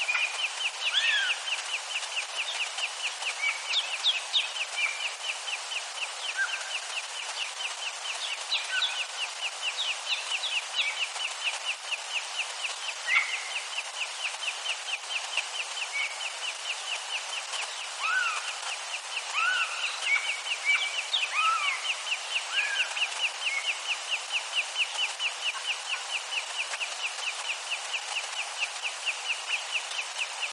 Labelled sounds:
Canada Jay (Perisoreus canadensis)
- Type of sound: call